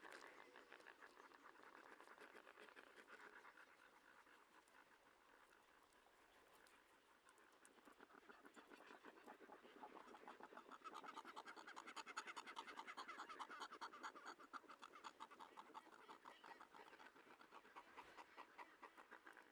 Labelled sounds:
Antarctic Petrel (Thalassoica antarctica)